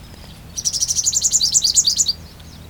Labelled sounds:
Purple Sunbird (Cinnyris asiaticus)
- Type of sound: song
- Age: adult
- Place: Siddapur, Bijapur, Karnataka, India
- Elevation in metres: 600
- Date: 2019-12-08 08:00